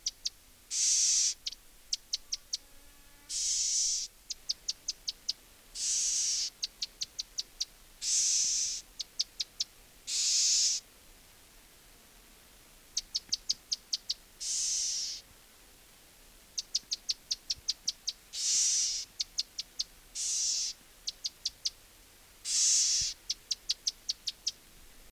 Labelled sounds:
Black-tailed Gnatcatcher (Polioptila melanura)
- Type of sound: call